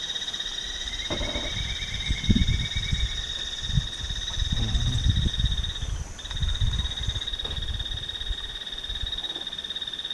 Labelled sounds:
Santa Marta Tapaculo (Scytalopus sanctaemartae)
- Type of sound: song